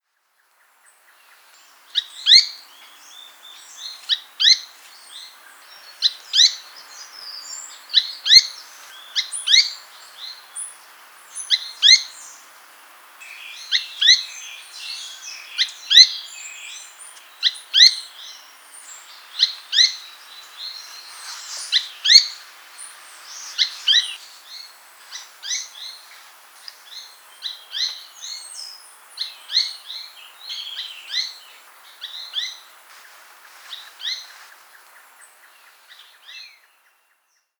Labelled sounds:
Azara's Spinetail (Synallaxis azarae)
- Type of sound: song
- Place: Reserva Rio Blanco, Manizales, Colombia
- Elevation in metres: 2600
- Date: 2022-07-06 08:08